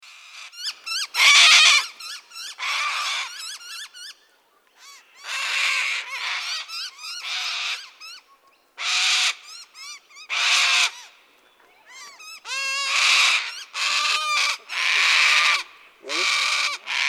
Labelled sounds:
Little Corella (Cacatua sanguinea)
- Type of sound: call
- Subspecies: gymnopis
- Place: Lake Hattah, Hattah-Kulkyne National Park, Victoria, Australia
- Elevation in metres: 50
- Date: 2015-10-20 13:03